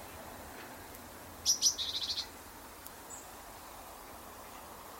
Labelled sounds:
Great Tit (Parus major)
- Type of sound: call
- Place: Estuário do Âncora, Caminha, Viana do Castelo, Portugal
- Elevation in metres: 0
- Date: 2022-09-18 10:27